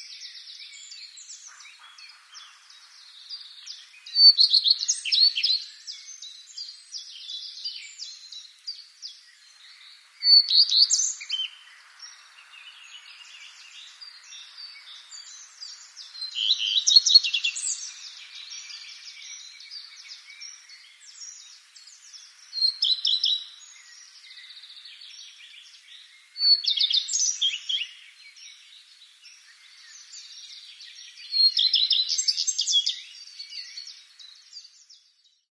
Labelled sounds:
Common Redstart (Phoenicurus phoenicurus)